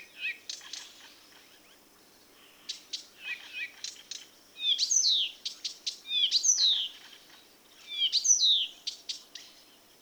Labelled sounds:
Blyth's Reed Warbler (Acrocephalus dumetorum)